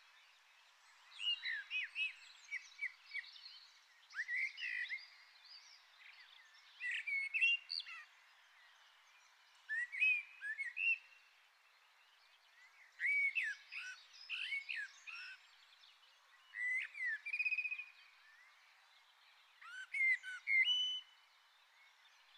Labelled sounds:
Common Blackbird (Turdus merula)
- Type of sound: song